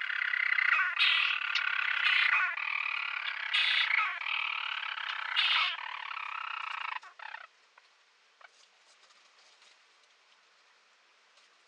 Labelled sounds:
European Storm Petrel (Hydrobates pelagicus)